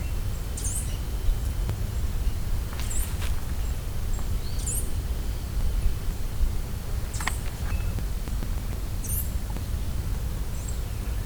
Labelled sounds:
Swallow Tanager (Tersina viridis)
- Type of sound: call
- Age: adult
- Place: Sede campestre da ADUFG, Hidrolândia, Goiás, Brazil
- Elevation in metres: 750
- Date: 2023-06-24 9:04
- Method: in the hand